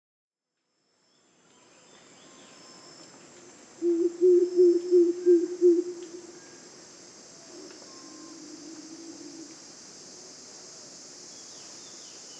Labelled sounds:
Spectacled Imperial Pigeon (Ducula perspicillata)
- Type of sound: song
- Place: Weda, Central Halmahera, North Maluku, Indonesia
- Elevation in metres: 80
- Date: 2019-09-01 08:00